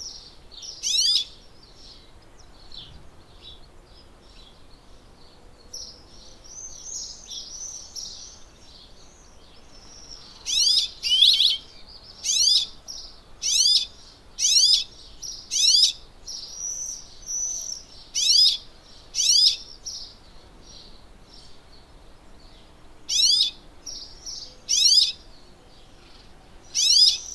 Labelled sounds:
Rock Sparrow (Petronia petronia)
- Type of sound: song